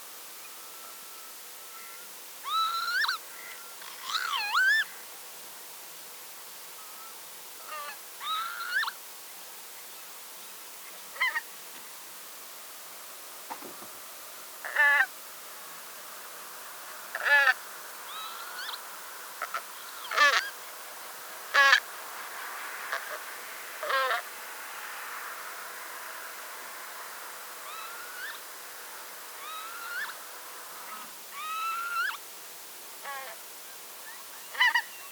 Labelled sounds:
Greater White-fronted Goose (Anser albifrons)
- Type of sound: flight call